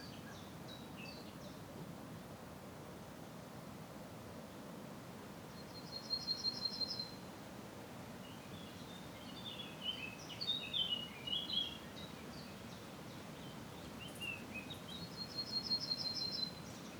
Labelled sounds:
Yellowhammer (Emberiza citrinella)
- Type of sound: song